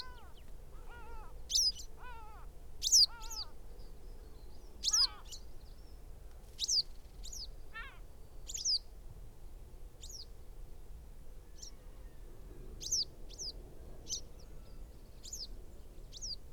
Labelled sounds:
Western Yellow Wagtail (Motacilla flava)
- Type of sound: call, flight call
- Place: Ryedale District (near West Heslerton), North Yorkshire, England, United Kingdom
- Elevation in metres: 160
- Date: 2017-08-02 06:56
- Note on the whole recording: Yellow wagtail calls ... not filtered ... parabolic ... background noise ... birds nested in a potato field ... upto two adults and three fledglings present